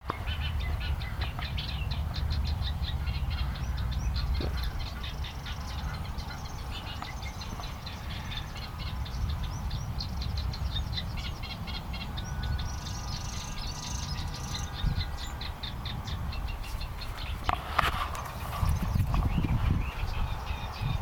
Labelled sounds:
African Reed Warbler (Acrocephalus baeticatus)
- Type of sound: call
- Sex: male, uncertain
- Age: adult
- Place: Oosinde Riool damme., Bloemfontein, Free State, South Africa
- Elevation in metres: 1400
- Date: 2021-11-13 07:30